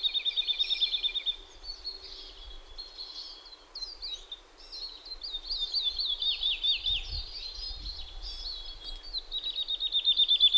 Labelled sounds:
Woodlark (Lullula arborea)
- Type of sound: song